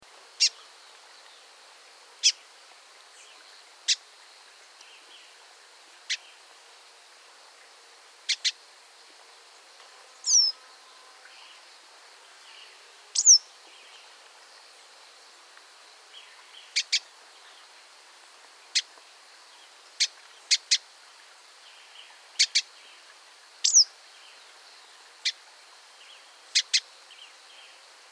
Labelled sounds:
Olivaceous Siskin (Spinus olivaceus)
- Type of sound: call
- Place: Abra Maruncunca, Puno, Peru
- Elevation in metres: 2050
- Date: 2009-11-09 15:00